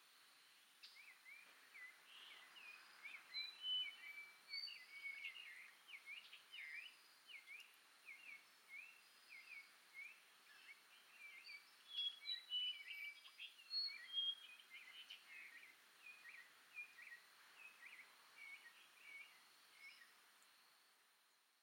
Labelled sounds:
Brown-throated Wattle-eye (Platysteira cyanea)
- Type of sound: song
- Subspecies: cyanea
- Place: Libassa Ecolodge, Margibi, Liberia
- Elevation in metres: 5
- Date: 2015-06-14 07:00